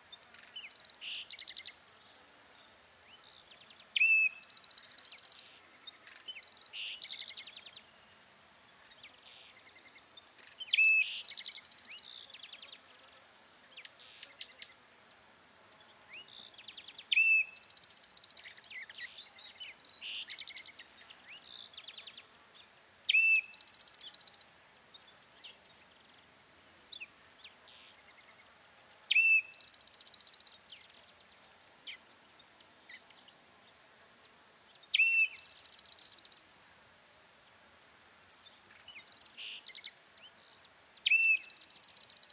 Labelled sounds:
Rufous-winged Sparrow (Peucaea carpalis)
- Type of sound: song